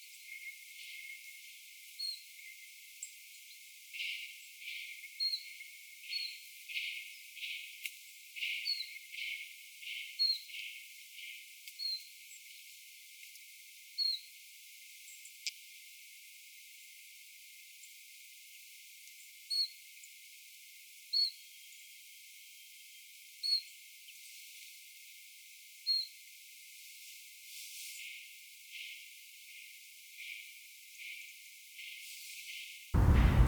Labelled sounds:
Common Chiffchaff (Phylloscopus collybita)
- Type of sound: call